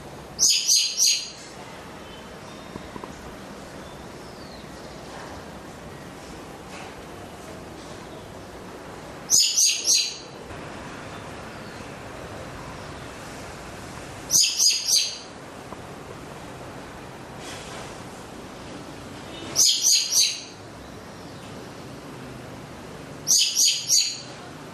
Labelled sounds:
Chiguanco Thrush (Turdus chiguanco)
- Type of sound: alarm call